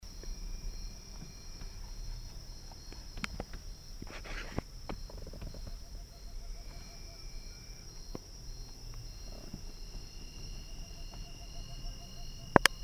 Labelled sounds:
Whiskered Screech Owl (Megascops trichopsis)
- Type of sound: song
- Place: Carretera hacia Aldea Villa Real, Francisco Morazán, Honduras
- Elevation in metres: 1100
- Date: 2015-11-05 17:30